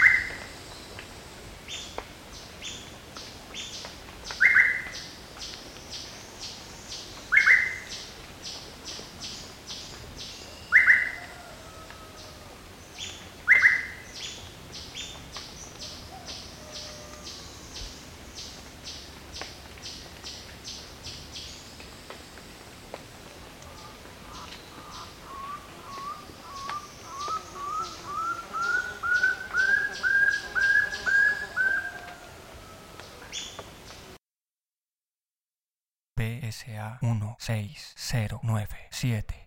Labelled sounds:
Schwartz's Antthrush (Chamaeza turdina)
- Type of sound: call